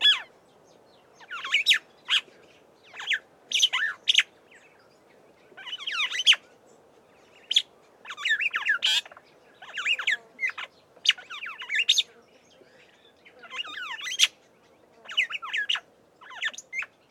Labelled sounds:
Cape Starling (Lamprotornis nitens)
- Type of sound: song